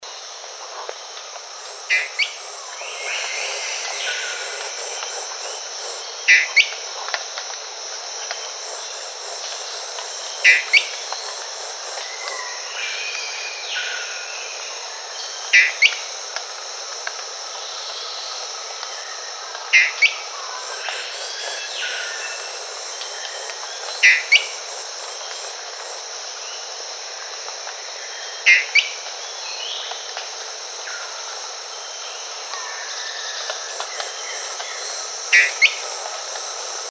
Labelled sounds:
Dwarf Tyrant-Manakin (Tyranneutes stolzmanni)
- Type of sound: song
- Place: PNN Amacaycau, Leticia, Amazonas, Colombia
- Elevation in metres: 110